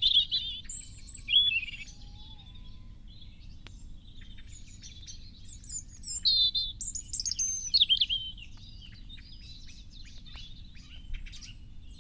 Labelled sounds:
European Robin (Erithacus rubecula)
- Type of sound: song